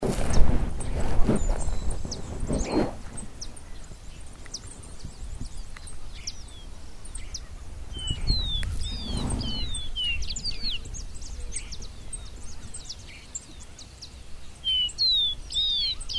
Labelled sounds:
Dark-throated Seedeater (Sporophila ruficollis)
- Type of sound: song
- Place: Estancia La Catalina, Ruta 174, Victoria, Entre Rios, Argentina
- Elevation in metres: 50
- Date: 2011-12-07